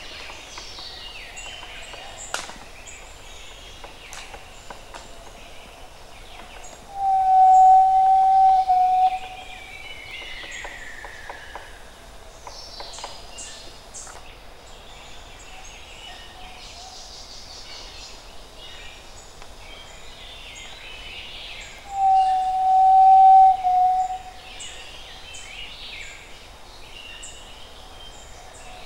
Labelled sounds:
Slaty-breasted Tinamou (Crypturellus boucardi)
- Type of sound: ID certainty 100%. (Archiv. tape 164 side A track 30 seq. A)